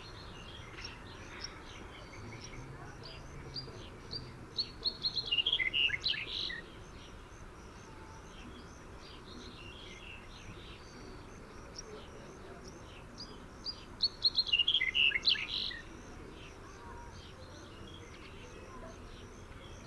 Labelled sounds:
Black-headed Bunting (Emberiza melanocephala)
- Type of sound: song